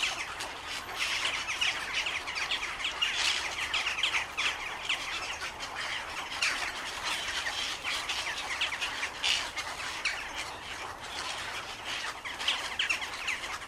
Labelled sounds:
Western Cattle Egret (Bubulcus ibis)
- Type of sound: call